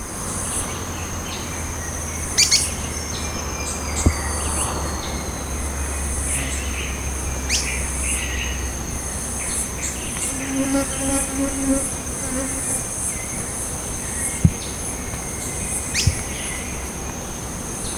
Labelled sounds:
White-throated Spadebill (Platyrinchus mystaceus)
- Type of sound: call
- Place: PP Urugua-i, Misiones, Argentina
- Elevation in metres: 320
- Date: 2018-11-29 17:00